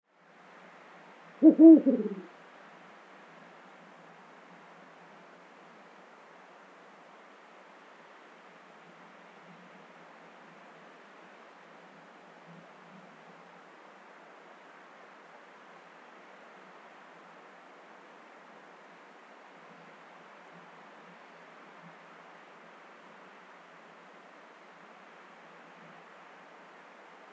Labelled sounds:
Lesser Horned Owl (Bubo magellanicus)
- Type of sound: duet, song
- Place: Lo Barnechea (near Farellones), Santiago, Región Metropolitana, Chile
- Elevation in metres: 2600
- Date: 2022-01-13 05:30